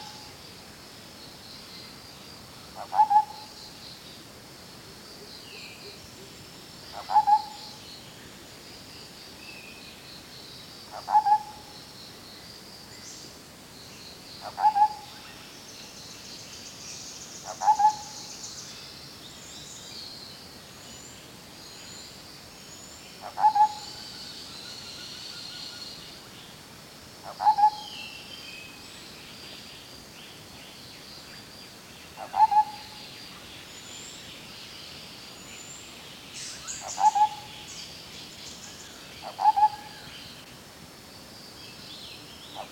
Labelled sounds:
Indian Scimitar Babbler (Pomatorhinus horsfieldii)